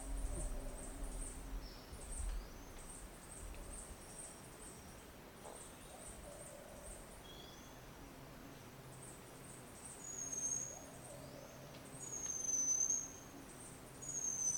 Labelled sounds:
Andean Laniisoma (Laniisoma buckleyi)